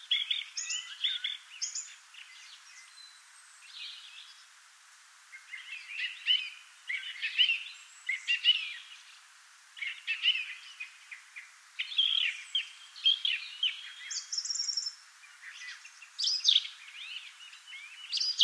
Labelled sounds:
Song Thrush (Turdus philomelos)
- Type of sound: song